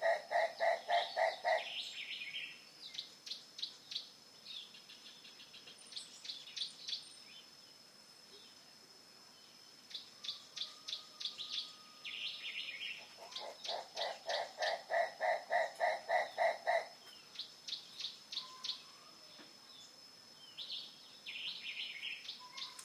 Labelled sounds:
Knysna Turaco (Tauraco corythaix)
- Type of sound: call